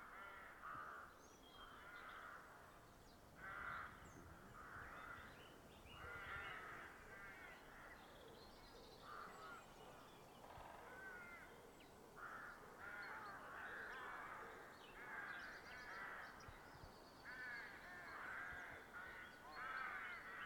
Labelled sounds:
Rook (Corvus frugilegus)
- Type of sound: call